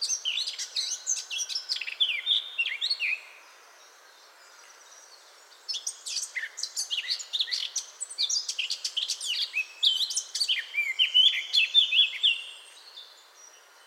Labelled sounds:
Eurasian Blackcap (Sylvia atricapilla)
- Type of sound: song